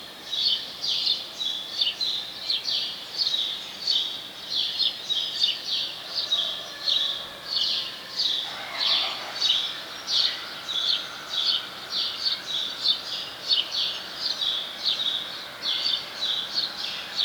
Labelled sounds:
House Sparrow (Passer domesticus)
- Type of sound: call